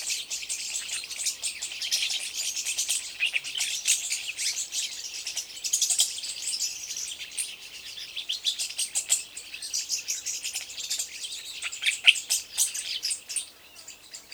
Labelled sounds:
Rosy Starling (Pastor roseus)